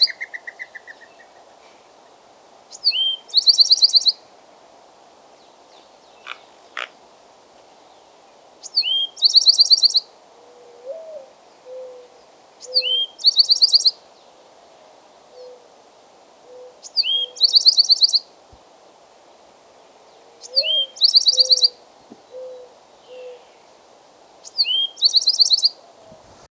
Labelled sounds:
Bewick's Wren (Thryomanes bewickii)
- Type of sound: song